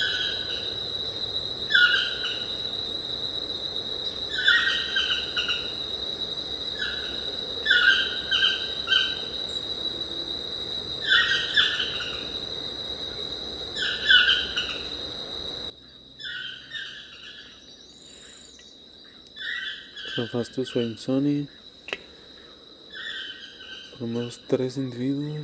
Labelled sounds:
Yellow-throated Toucan (Ramphastos ambiguus)
- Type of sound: song